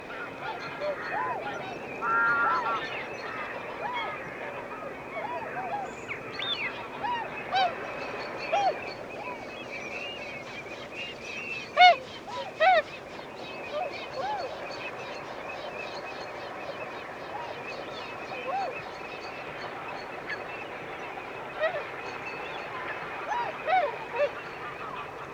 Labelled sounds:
Tundra Swan (Cygnus columbianus)
- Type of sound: flight call
- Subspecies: bewickii
- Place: Radonvilliers, Aube, Grand Est, France
- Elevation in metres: 140
- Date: 2022-01-01 08:00